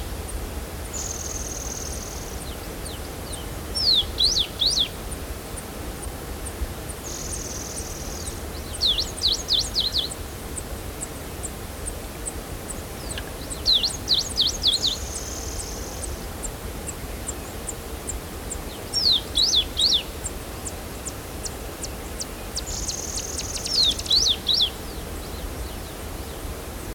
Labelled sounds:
Yellow-breasted Brushfinch (Atlapetes latinuchus)
- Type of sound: song